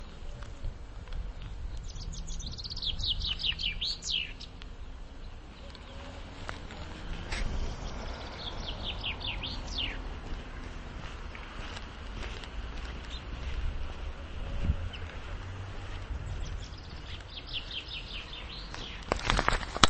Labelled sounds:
Common Chaffinch (Fringilla coelebs)
- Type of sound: song
- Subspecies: coelebs
- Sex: male
- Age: adult
- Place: Kęty os. Nad Sołą (near Kęty), Powiat oświęcimski, Małopolskie, Poland
- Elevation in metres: 280
- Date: 2022-04-06 13:20
- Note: singing on a Betula tree in an urban area